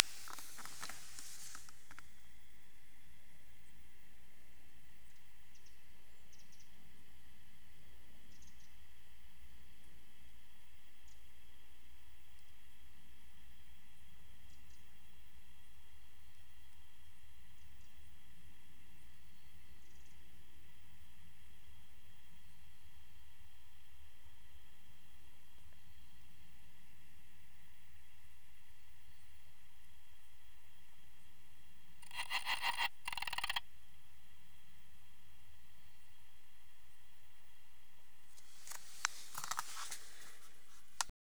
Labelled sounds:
Panaitoliko Greek Bush-cricket (Parnassiana panaetolikon)
- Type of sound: calling song
- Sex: male
- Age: adult
- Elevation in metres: 1600
- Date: 2011-08-13 19:29
- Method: studio recording
- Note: original filename: PAPN1102.wav, Tier in großem Drosophilaglas, Mikro darüber